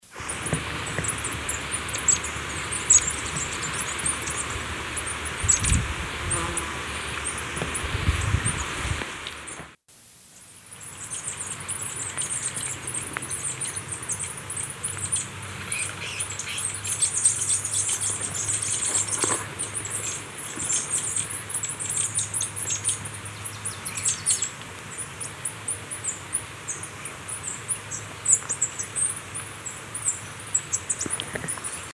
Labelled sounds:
Cinereous Conebill (Conirostrum cinereum)
- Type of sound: call
- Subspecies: fraseri
- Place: Pichincha: Pasochoa, Ecuador
- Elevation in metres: 2700
- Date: 1993-01-27 10:20